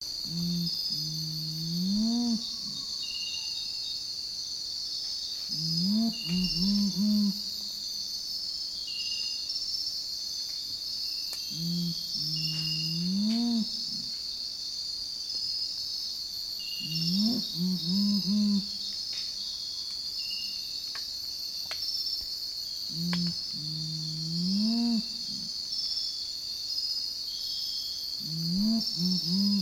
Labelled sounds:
Crestless Curassow (Mitu tomentosum)
- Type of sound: song
- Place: PNN Chiribiquete, Solano, Caquetá, Colombia
- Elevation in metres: 350
- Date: 2000-01-01